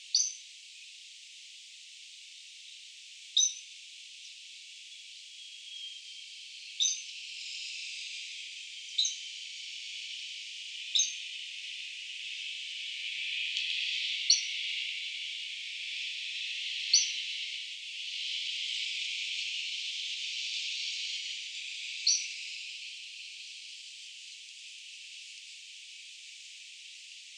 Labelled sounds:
Plumbeous Rail (Pardirallus sanguinolentus)
- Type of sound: begging call